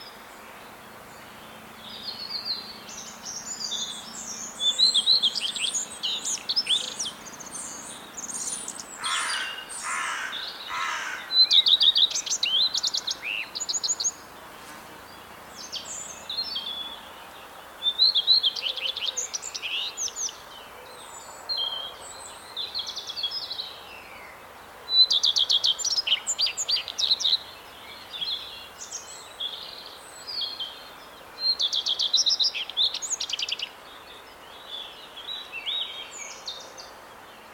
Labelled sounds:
Common Redstart (Phoenicurus phoenicurus)
- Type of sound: song